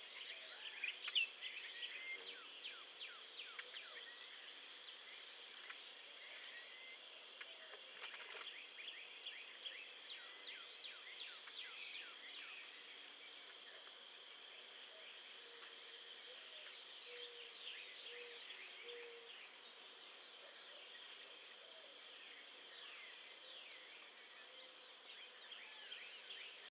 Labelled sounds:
Hooded Oriole (Icterus cucullatus)